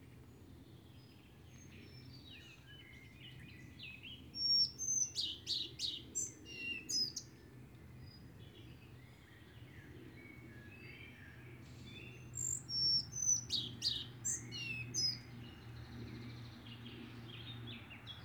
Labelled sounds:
Collared Flycatcher (Ficedula albicollis)